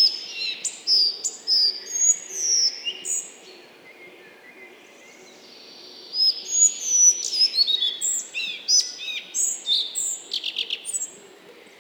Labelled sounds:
Collared Flycatcher (Ficedula albicollis)
- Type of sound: song